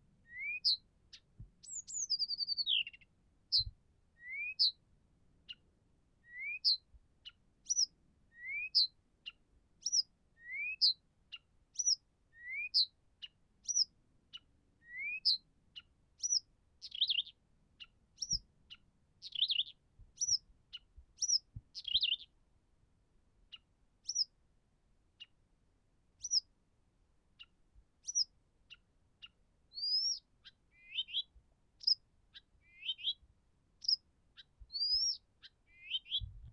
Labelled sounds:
Blyth's Reed Warbler (Acrocephalus dumetorum)
- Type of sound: song